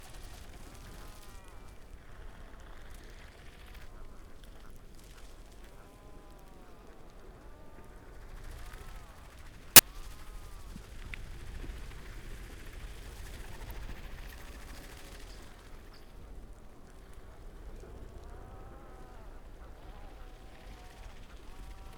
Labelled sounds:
Atlantic Puffin (Fratercula arctica)
- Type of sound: call
- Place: Marloes and St. Brides, Pembrokeshire, Wales, United Kingdom
- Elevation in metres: 20
- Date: 2016-05-16 21:22
- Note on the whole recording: Puffin calls and wing beats ... not filtered ... parabolic ... birds circling the colony ... early blip 10 secs